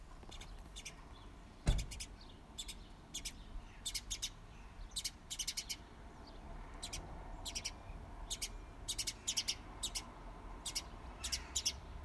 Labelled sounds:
House Sparrow (Passer domesticus)
- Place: Great Britain (near Hope), Derbyshire, England, United Kingdom
- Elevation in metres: 170
- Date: 2020-07-17 09:00